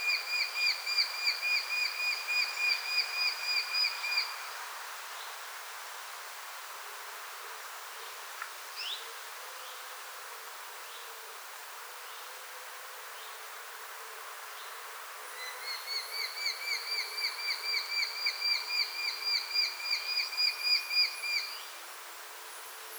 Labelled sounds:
Eurasian Hobby (Falco subbuteo)
- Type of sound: call